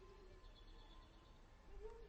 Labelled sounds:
Lesser Whitethroat (Curruca curruca)
- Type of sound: song
- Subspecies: curruca
- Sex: male
- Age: adult
- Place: Gmina Kęty (near Kęty), Powiat oświęcimski, Małopolskie, Poland
- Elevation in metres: 280
- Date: 2021-04-29 17:40
- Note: recording made from my flat